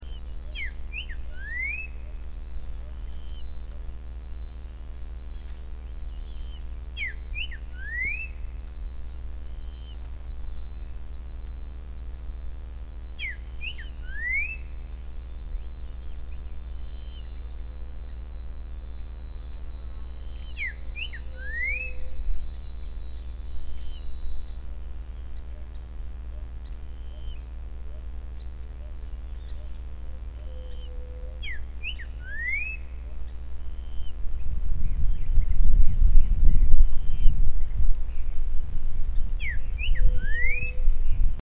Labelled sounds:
Blue-grey Saltator (Saltator coerulescens)
- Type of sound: song
- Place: Oaxaca, Mexico
- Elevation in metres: 90
- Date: 2013-04-06 09:00